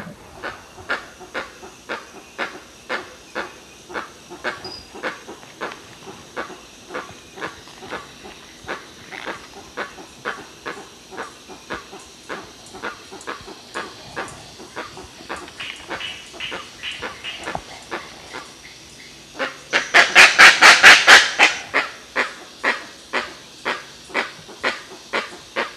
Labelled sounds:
Rusty-margined Guan (Penelope superciliaris)